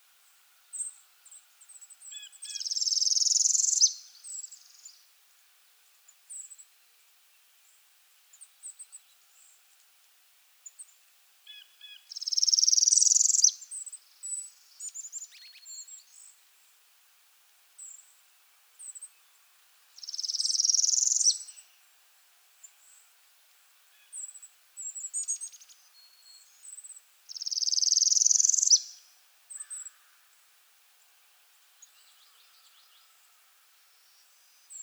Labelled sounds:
Northern Parula (Setophaga americana)
- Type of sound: song